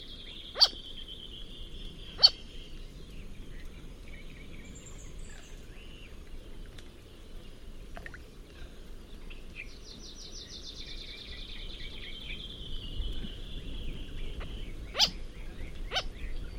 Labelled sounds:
Madagascar Grebe (Tachybaptus pelzelnii)
- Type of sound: call
- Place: Bealanana, Bealanana, Mahajanga, Madagascar
- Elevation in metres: 1200
- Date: 2017-11-12 09:00
- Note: calls from bird on nest